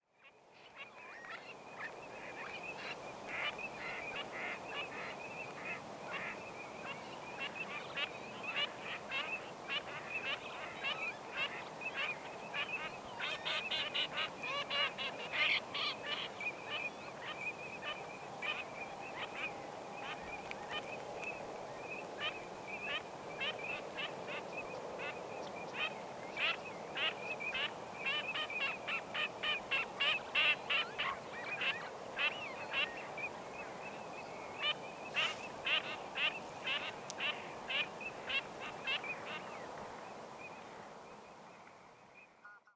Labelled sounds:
Eurasian Teal (Anas crecca)
- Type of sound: call, song
- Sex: female, male
- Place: Viikki-Vanhankaupunginlahti, Helsinki, Uusimaa, Finland
- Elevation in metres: 0
- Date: 2020-04-15 04:30